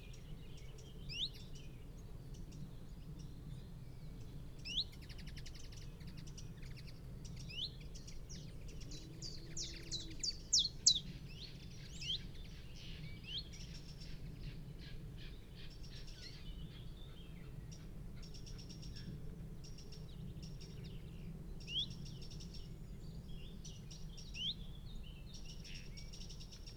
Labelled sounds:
Common Chiffchaff (Phylloscopus collybita)